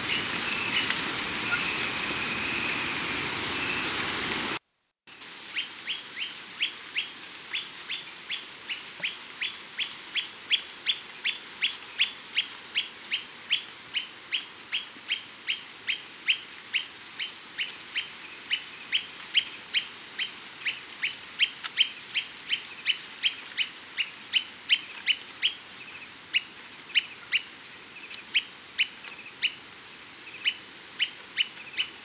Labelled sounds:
Olivaceous Woodcreeper (Sittasomus griseicapillus)
- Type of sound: call